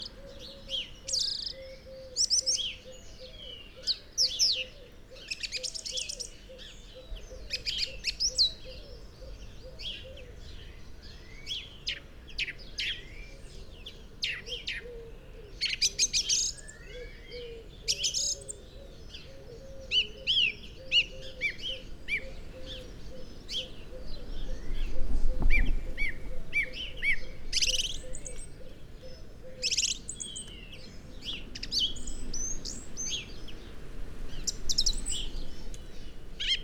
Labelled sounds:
Song Thrush (Turdus philomelos)
- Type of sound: song
- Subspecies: clarkei
- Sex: male
- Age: adult
- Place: Ryedale District (near Helperthorpe), North Yorkshire, England, United Kingdom
- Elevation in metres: 80
- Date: 2021-02-21 07:20